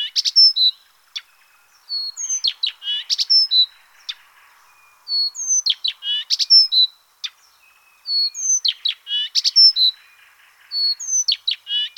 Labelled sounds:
Blyth's Reed Warbler (Acrocephalus dumetorum)